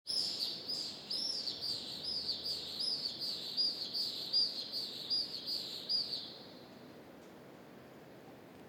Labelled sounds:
Pallid Swift (Apus pallidus)
- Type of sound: call, duet
- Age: adult
- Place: San Giovanni in Fiore, Province of Cosenza, Calabria, Italy
- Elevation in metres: 1100
- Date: 2023-05-19 19:20
- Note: J. -C. viab